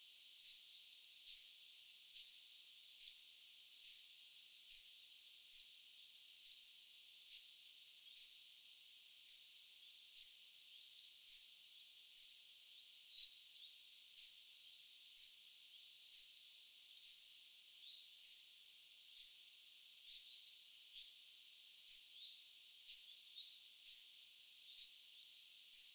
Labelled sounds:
Tree Pipit (Anthus trivialis)
- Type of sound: alarm call